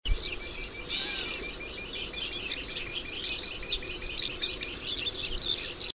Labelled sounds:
Rock Bush Quail (Perdicula argoondah)
- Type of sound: song
- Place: saldi pond amreli gujarat India, India
- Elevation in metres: 110
- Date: 2014-08-30 17:00